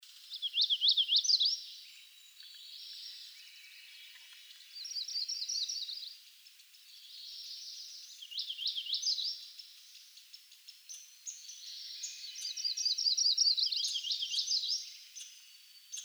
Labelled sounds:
Magnolia Warbler (Setophaga magnolia)
- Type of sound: song
- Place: Moberly Lake Provincial Park, near Chetwynd, British Columbia, Canada
- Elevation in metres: 700
- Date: 2014-06-20 06:41